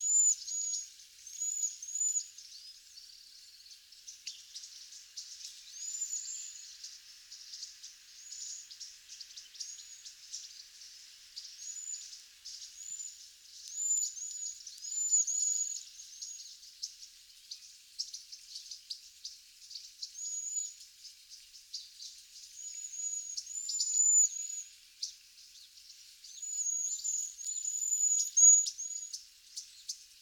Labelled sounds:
Cedar Waxwing (Bombycilla cedrorum)
- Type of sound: call
- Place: Miguel Hidalgo (near Ciudad de México), Ciudad de México, Mexico
- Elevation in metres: 2300
- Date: 2021-01-29 10:00